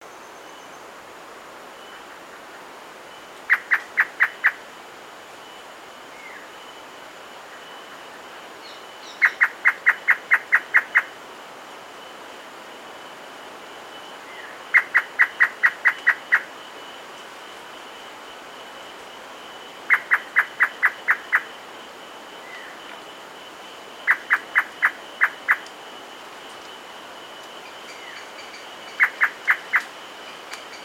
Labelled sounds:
Northern Slaty Antshrike (Thamnophilus punctatus)
- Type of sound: call
- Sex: male
- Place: Sistemas de Trilhas do PPBio, Parque Nacional do Viruá, Caracaraí, Roraima, Brazil
- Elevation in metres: 80
- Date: 2018-03-08 08:00